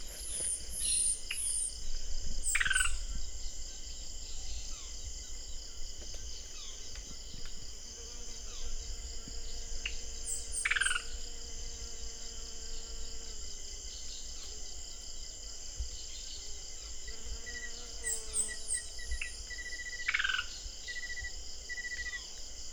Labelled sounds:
Rusty-fronted Tody-Flycatcher (Poecilotriccus latirostris)
- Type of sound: call, song
- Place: Mitú, Vaupes, Colombia
- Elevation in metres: 170
- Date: 2024-01-25 09:00